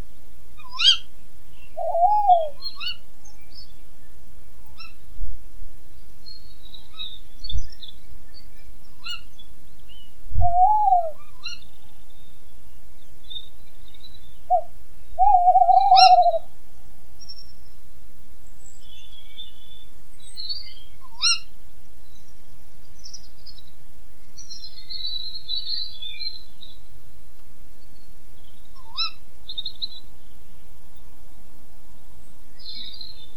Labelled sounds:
Tawny Owl (Strix aluco)
- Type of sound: call